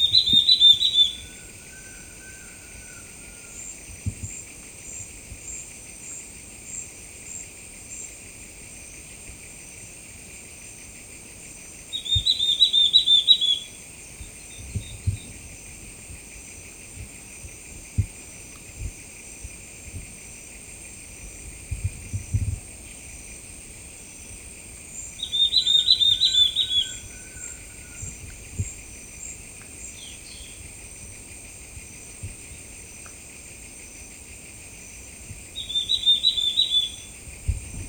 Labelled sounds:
Ferruginous-backed Antbird (Myrmoderus ferrugineus)
- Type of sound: song